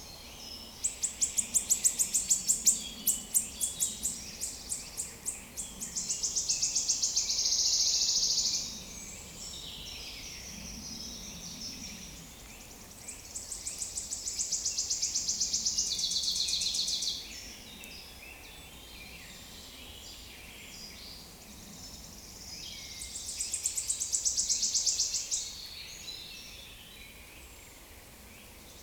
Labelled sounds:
Wood Warbler (Phylloscopus sibilatrix)